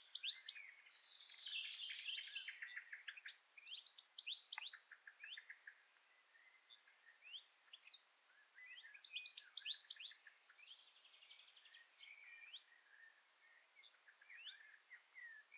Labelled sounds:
European Goldfinch (Carduelis carduelis)
- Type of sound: song